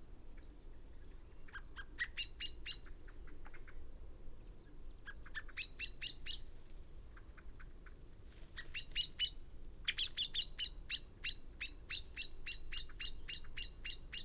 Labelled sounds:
Common Blackbird (Turdus merula)